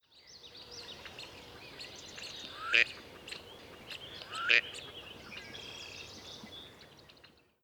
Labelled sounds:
Gadwall (Mareca strepera)
- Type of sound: male burp
- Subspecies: strepera
- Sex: male
- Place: Horicon Marsh, Dodge Co, Wisconsin, United States
- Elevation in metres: 262
- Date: 2012-05-13 10:30